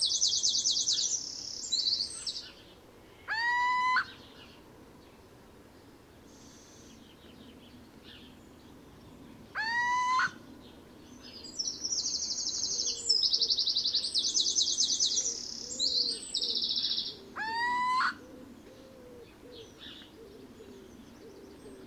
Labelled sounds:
Little Owl (Athene noctua)